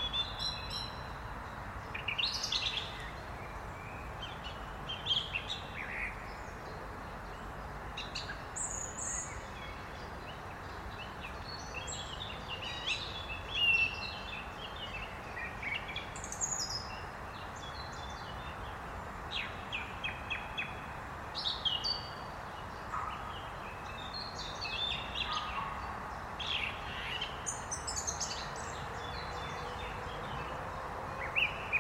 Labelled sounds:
Song Thrush (Turdus philomelos)
- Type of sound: song